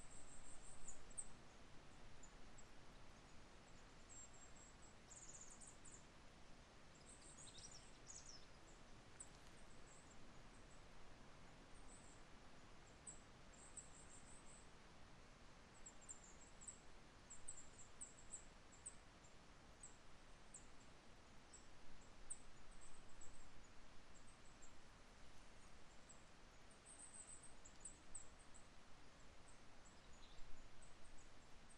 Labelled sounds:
Grey Crested Tit (Lophophanes dichrous)